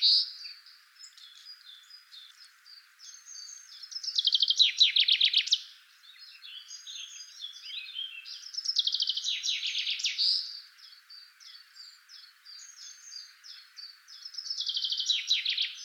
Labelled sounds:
Common Chaffinch (Fringilla coelebs)
- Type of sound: song